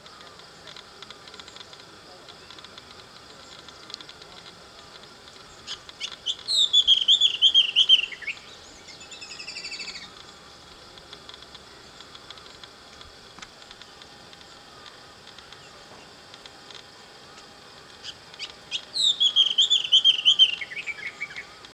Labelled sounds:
Spiny Babbler (Turdoides nipalensis)
- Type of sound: song
- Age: adult
- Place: Kathmandu (near Tokha), Bagmati, Central Development Region, Nepal
- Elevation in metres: 1300
- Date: 2020-05-10 17:30
- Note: This is recorded from Tokha while birding